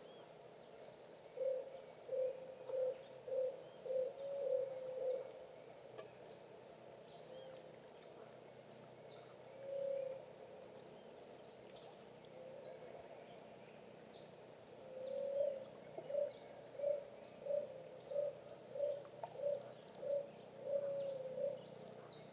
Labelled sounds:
Scarlet-crowned Barbet (Capito aurovirens)
- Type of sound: song